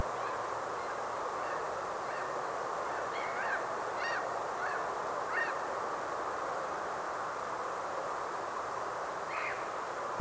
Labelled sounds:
Black-headed Gull (Chroicocephalus ridibundus)
- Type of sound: flight call
- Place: Maarn, Utrechtse Heuvelrug, Utrecht, Netherlands
- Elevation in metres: 10
- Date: 2018-03-09 00:30